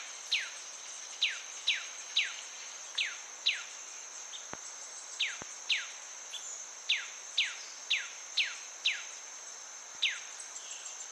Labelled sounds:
Red-eyed Puffback (Dryoscopus senegalensis)
- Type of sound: song